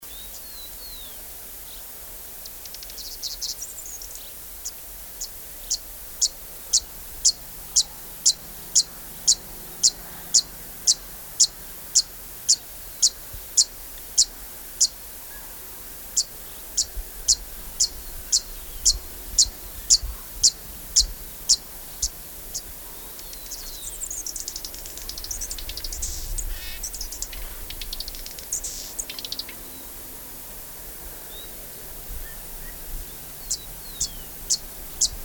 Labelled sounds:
Sparkling Violetear (Colibri coruscans)
- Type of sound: call
- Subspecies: coruscans
- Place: Finca El Emporio (represa), Villa de Leyva, Boyaca, Colombia
- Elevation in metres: 2000
- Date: 2002-06-24 07:46